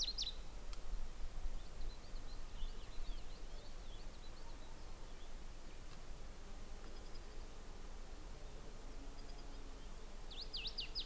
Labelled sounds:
Dusky Warbler (Phylloscopus fuscatus)
- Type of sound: song